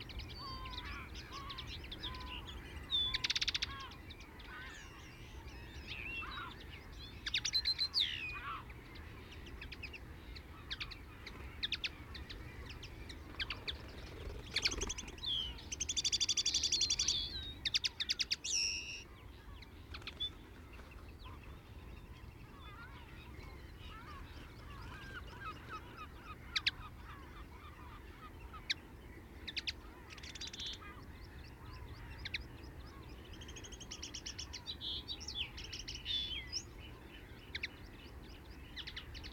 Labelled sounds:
Common Linnet (Linaria cannabina)